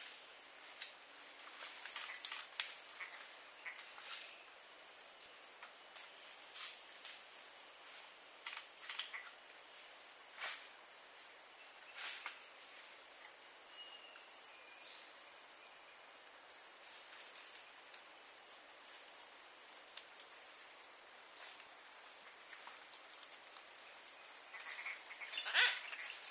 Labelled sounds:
Guianan Cock-of-the-rock (Rupicola rupicola)
- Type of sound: call